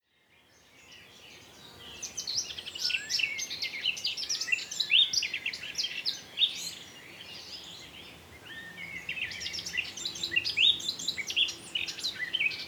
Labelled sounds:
Eurasian Blackcap (Sylvia atricapilla)
- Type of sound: song
- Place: Naturpark Stromberg-Heuchelberg, Baden-Württemberg, Germany
- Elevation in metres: 280
- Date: 2017-05-22 14:58
- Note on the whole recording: Mixed forest. High-pass filter 75 Hz 48 dB, 400 Hz 6 dB